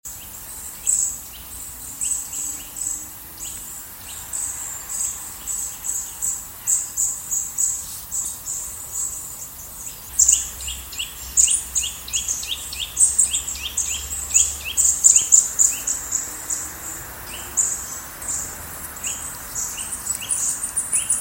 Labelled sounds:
Eurasian Nuthatch (Sitta europaea)
- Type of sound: begging call, call
- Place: Parque do Bom Jesus (near Braga), Braga, Braga, Portugal
- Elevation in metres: 400
- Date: 2022-07-28 08:13